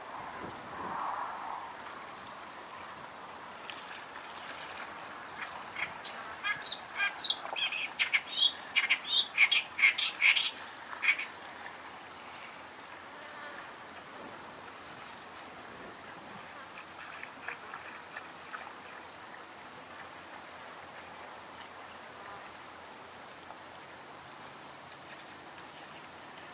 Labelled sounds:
Clamorous Reed Warbler (Acrocephalus stentoreus)
- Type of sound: song